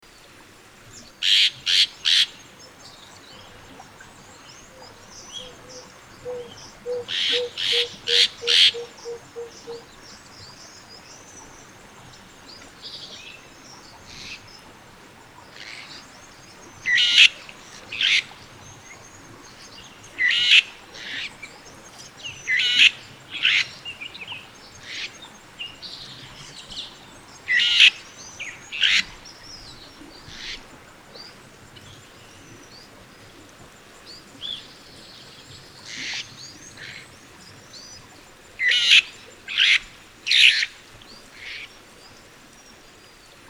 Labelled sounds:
Grey-backed Fiscal (Lanius excubitoroides)
- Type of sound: call
- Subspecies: intercedens
- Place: Jemma Valley, Ethiopia
- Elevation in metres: 1500
- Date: 2014-12-20 10:30
- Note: natural vocalization; calls from one of a pair perched on top of a large tree along a dense but narrow riparian corridor, with more musical calls given as a third bird flew in